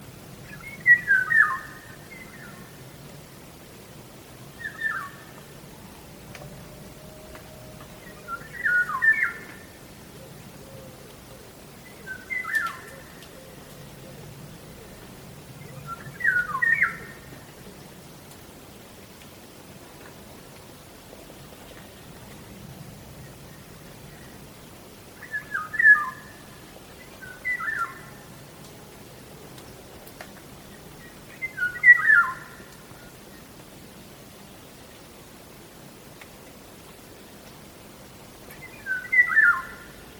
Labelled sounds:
Eurasian Golden Oriole (Oriolus oriolus)
- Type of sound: song
- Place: Kuligow, Mazowieckie region, Poland
- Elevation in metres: 60
- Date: 2009-07-07